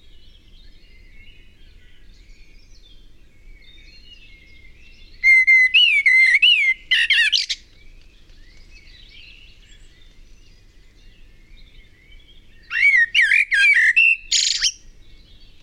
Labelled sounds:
Common Blackbird (Turdus merula)
- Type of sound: song